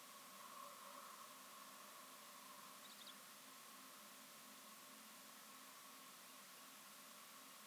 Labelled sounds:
Great Grey Shrike (Lanius excubitor)
- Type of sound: nocturnal flight call
- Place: Białystok, Białystok, podlaskie, Poland
- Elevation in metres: 150
- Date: 2020-04-07 01:30
- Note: 1,5 kHz high pass filter